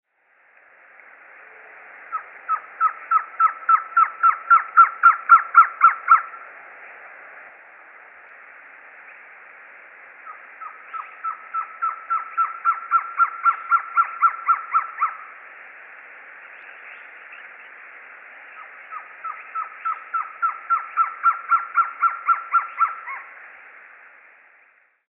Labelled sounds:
Blue-crowned Trogon (Trogon curucui)
- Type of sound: song
- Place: Acambuco, Tartagal, Salta, Argentina
- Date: 2005-09-30